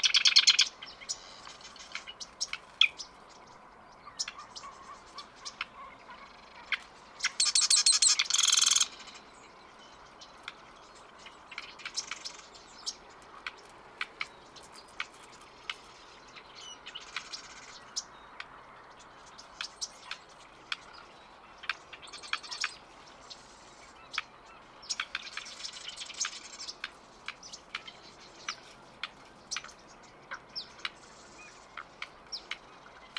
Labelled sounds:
Marsh Wren (Cistothorus palustris)